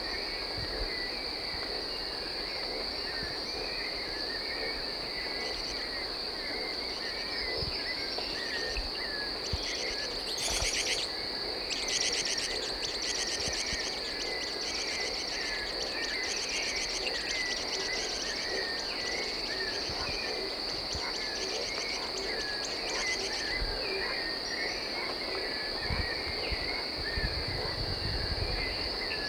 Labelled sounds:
Coopmans's Elaenia (Elaenia brachyptera)
- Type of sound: call
- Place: Mindo (near San Carlos), Cantón San Miguel de Los Bancos, Pichincha, Ecuador
- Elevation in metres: 1300
- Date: 2022-12-28 05:48